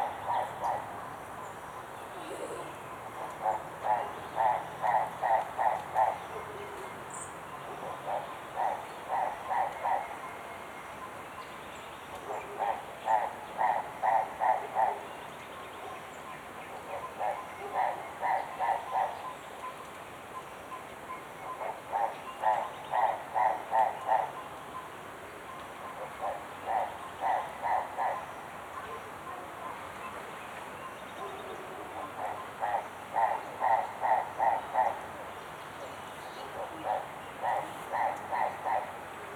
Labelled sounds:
Hartlaub's Turaco (Tauraco hartlaubi)
- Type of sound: call